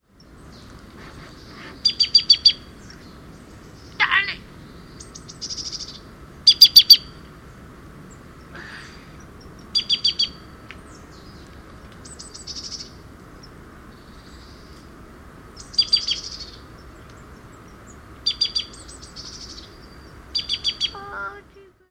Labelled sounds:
Great Tit (Parus major)
- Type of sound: call
- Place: Frankfurt am Main, Darmstadt, Hessen, Germany
- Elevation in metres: 100
- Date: 2016-12-29 10:30
- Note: High-pass filtered due to aircraft noise. Recorded with plastic umbrella as sound reflector. Other sound source: human child